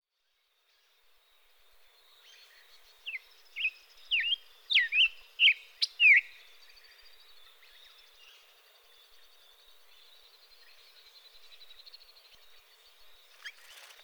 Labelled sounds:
Hepatic Tanager (Piranga hepatica)
- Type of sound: song
- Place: Cave Creek, Chiricahua Mountains, Cochise County, Arizona, United States
- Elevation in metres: 1570
- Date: 2008-07-11 05:57